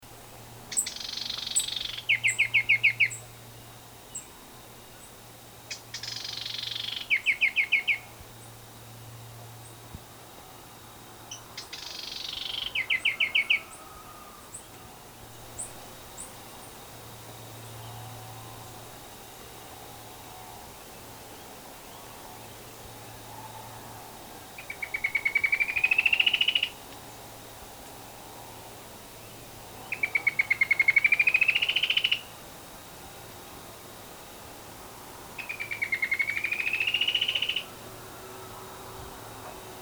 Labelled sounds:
Trilling Gnatwren (Ramphocaenus melanurus)
- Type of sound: song
- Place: El 18, Valle del Caucae, Colombia
- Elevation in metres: 2000
- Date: 2017-08-29 08:00